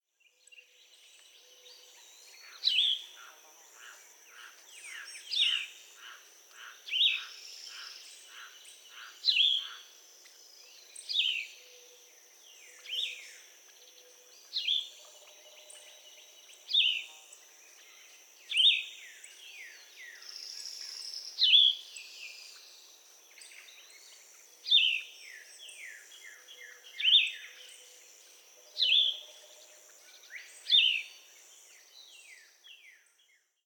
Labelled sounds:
Yellow-throated Vireo (Vireo flavifrons)
- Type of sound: song
- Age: adult
- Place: Savannah, Chatham County, Georgia, United States
- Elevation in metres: 10
- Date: 2020-06-06 08:00
- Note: Clear recording of adult male singing nearby